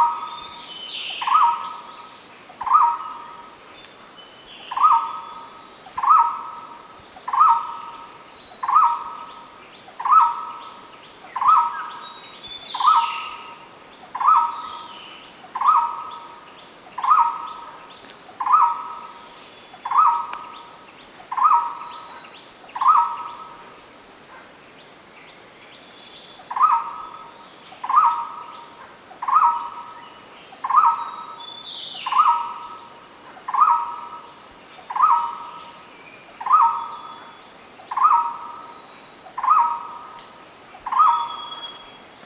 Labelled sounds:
Necklaced Barbet (Psilopogon auricularis)
- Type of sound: song